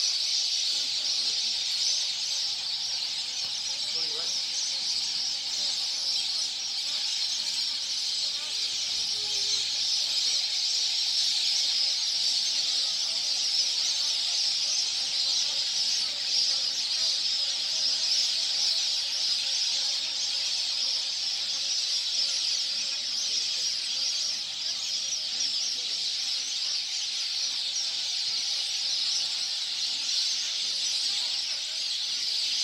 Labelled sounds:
Plumed Whistling Duck (Dendrocygna eytoni)
- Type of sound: flight call